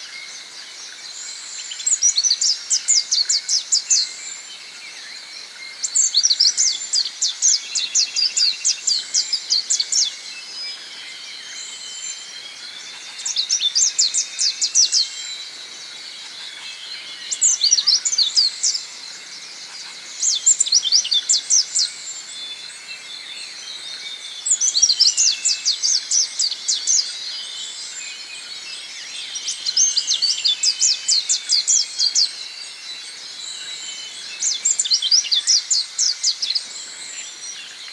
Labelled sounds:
Warbling White-eye (Zosterops japonicus)
- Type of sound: dawn song